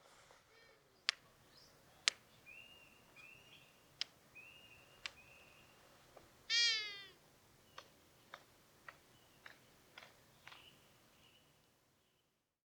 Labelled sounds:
Long-eared Owl (Asio otus)
- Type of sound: female song, male flapping of wings
- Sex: male
- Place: Chassey, Côte-d'Or, Bourgogne-Franche-Comté, France
- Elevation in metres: 340
- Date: 2021-03-27 19:30